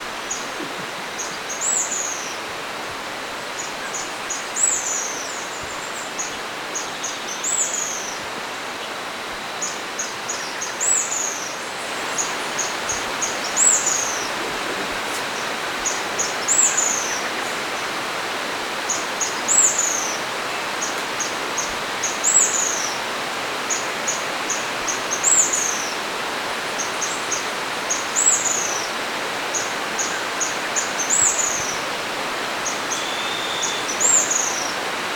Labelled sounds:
Ashy-headed Tyrannulet (Phyllomyias cinereiceps)
- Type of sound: song
- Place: near La Morada, Peru
- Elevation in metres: 1900
- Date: 2022-07-05 08:30